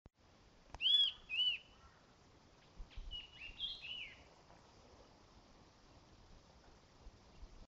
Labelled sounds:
Brown Parrotbill (Cholornis unicolor)
- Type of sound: call
- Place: Singalila Forest, Darjeeling, West Bengal, India
- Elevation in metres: 2900
- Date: 2015-02-21 08:00